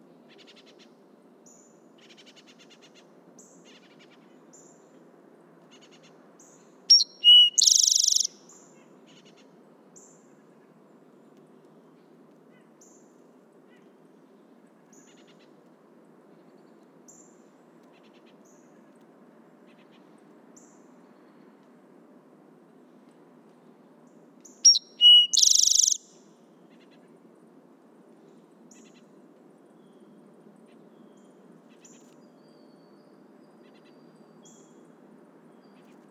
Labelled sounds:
Eastern Towhee (Pipilo erythrophthalmus)
- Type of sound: song